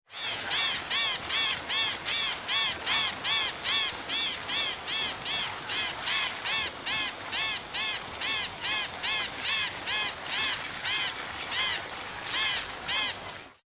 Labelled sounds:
Black-capped Gnatcatcher (Polioptila nigriceps)
- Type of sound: call
- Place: Patagonia Lake SP, Santa Cruz County, Arizona, United States
- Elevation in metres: 1200
- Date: 2016-12-27 15:10